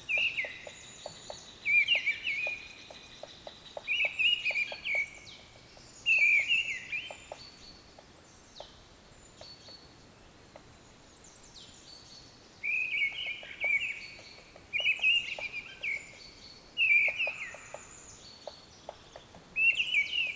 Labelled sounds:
Mistle Thrush (Turdus viscivorus)
- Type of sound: song